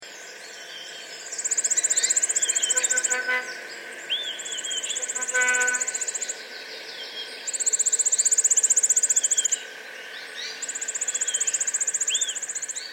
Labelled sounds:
Fawn-breasted Tanager (Pipraeidea melanonota)
- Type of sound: Song
- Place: Corani high, Cochabamba, Bolivia
- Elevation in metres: 2600
- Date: 1997-10-05 6:57